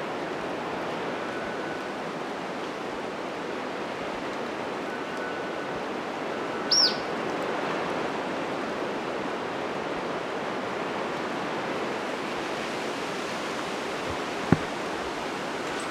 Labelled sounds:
Tepui Elaenia (Elaenia olivina)
- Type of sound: call